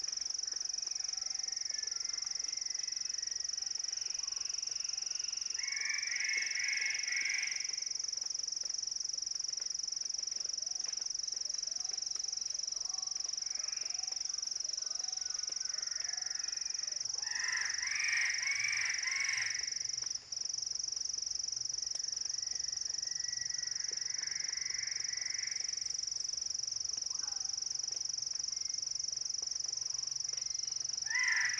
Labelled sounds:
Standardwing (Semioptera wallacii)
- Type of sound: song